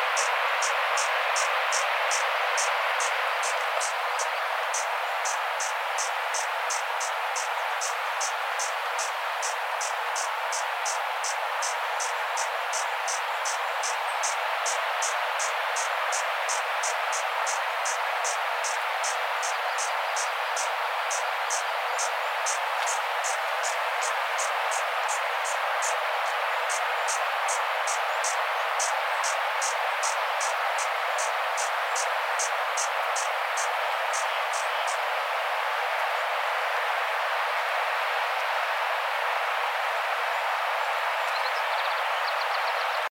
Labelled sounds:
White-bellied Hummingbird (Elliotomyia chionogaster)
- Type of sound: call